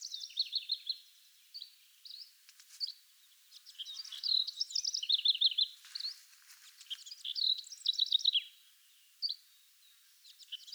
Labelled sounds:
American Dusky Flycatcher (Empidonax oberholseri)
- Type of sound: song